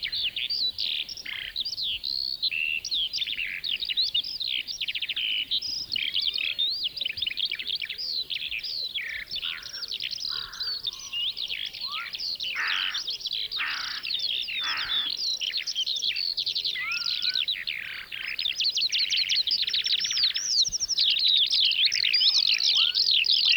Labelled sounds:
Eurasian Skylark (Alauda arvensis)
- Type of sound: song